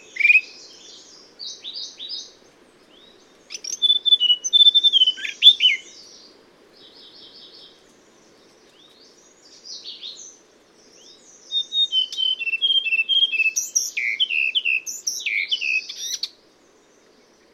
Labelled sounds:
Chinese Blue Flycatcher (Cyornis glaucicomans)
- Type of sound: song